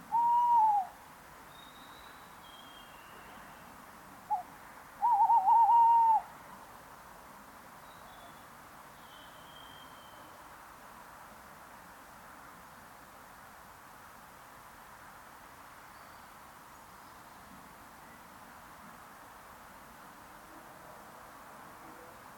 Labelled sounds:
Tawny Owl (Strix aluco)
- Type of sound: song